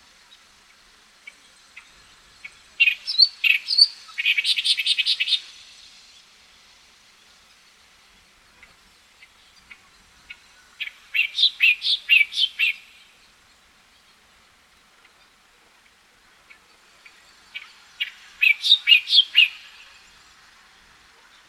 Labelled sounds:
Clamorous Reed Warbler (Acrocephalus stentoreus)